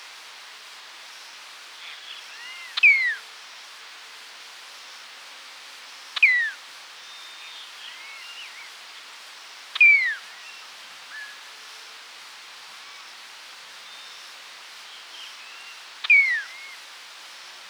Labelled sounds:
Large Elaenia (Elaenia spectabilis)
- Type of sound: call